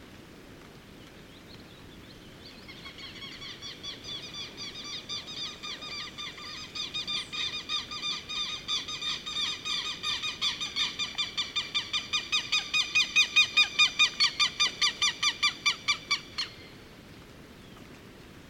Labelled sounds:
Southern Lapwing (Vanellus chilensis)
- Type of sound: call, flight call
- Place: Vitilia, Fómeque, Cundinamarca, Colombia
- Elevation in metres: 2100
- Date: 2019-07-19 06:05